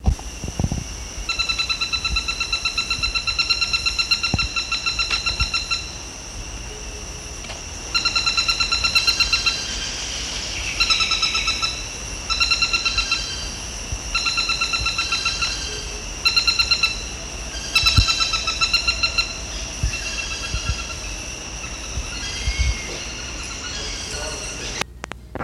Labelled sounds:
Buff-spotted Flameback (Chrysocolaptes lucidus)
- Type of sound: call
- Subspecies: rufopunctatus
- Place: Rajah Sikatuna NP, Bohol, Philippines
- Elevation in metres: 380
- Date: 1997-02-11 10:00